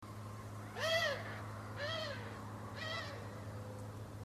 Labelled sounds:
Eurasian Collared Dove (Streptopelia decaocto)
- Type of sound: flight call
- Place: Praia Dona Ana (near Lagos), Faro, Portugal
- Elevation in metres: 0
- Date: 2019-08-27 06:53